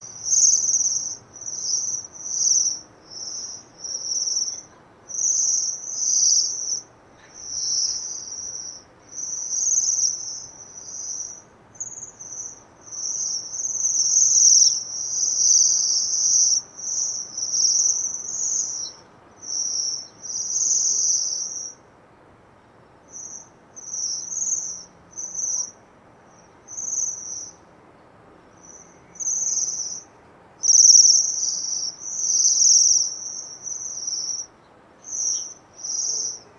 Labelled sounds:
Bohemian Waxwing (Bombycilla garrulus)
- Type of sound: call, song
- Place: Berlin, Berlin, Germany
- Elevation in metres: 40
- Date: 2012-11-30 10:30